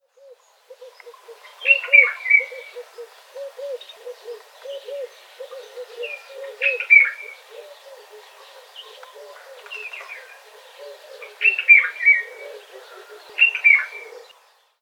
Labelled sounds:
African Red-eyed Bulbul (Pycnonotus nigricans)
- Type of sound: call
- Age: adult
- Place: City of Matlosana (near Klerksdorp), Southern DC, North West, South Africa
- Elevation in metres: 1300
- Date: 2020-04-03 07:00
- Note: Calling from Monkey-thorn Tree in suburban garden